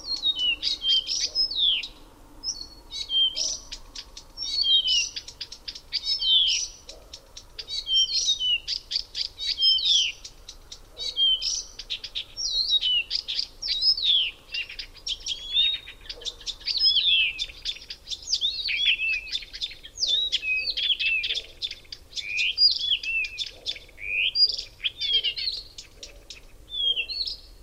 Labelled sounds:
Blyth's Reed Warbler (Acrocephalus dumetorum)